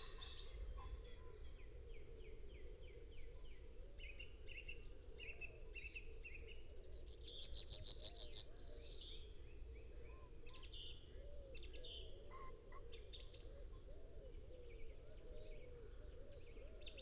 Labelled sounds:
Yellowhammer (Emberiza citrinella)
- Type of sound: song